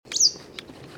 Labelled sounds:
Western Yellow Wagtail (Motacilla flava)
- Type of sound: alarm call, call
- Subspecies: flava
- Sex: male
- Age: adult
- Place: Diùranais, Cataibh, Na Gàidhealtachd, Scotland, United Kingdom
- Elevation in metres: 30
- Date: 2021-05-16 19:28
- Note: A migrant male ssp flava Yellow Wagtail, a single call, same individual as XC650139